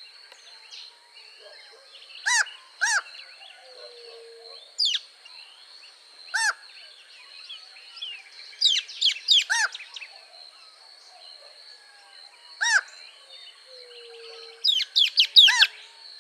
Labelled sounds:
Sinaloa Crow (Corvus sinaloae)
- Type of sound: call